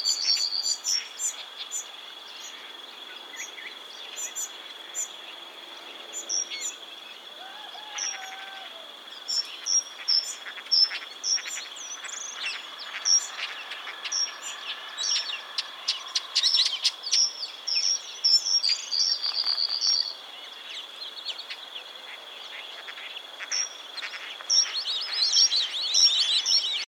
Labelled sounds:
Highland Rush Warbler (Bradypterus centralis)
- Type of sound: song